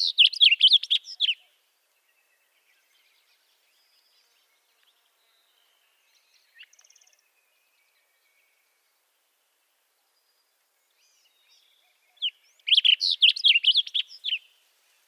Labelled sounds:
Blue Grosbeak (Passerina caerulea)
- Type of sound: song